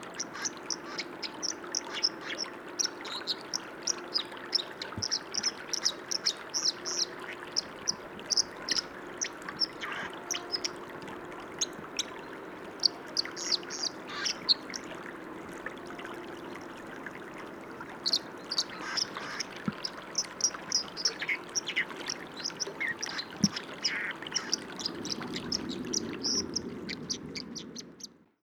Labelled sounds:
White-throated Dipper (Cinclus cinclus)
- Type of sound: song